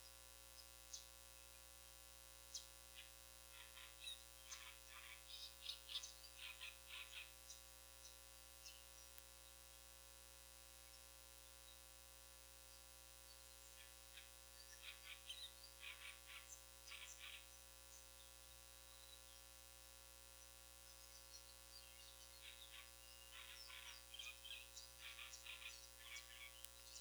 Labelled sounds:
Great Reed Warbler (Acrocephalus arundinaceus)
- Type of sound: song